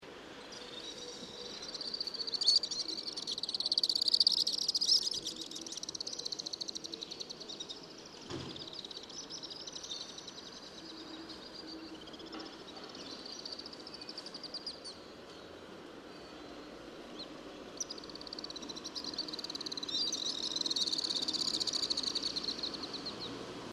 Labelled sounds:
Alpine Swift (Tachymarptis melba)
- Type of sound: flight call
- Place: Esparreguera, Catalonia, Spain
- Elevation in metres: 190
- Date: 2010-10-03 19:46
- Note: a group of 7 birds